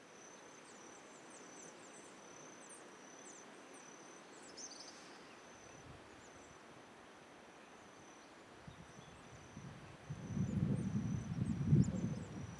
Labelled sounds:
Lesser Antillean Swift (Chaetura martinica)
- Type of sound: alarm call
- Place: Syndicate, Saint Joseph Parish, Dominica
- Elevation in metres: 550
- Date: 2015-01-09 09:52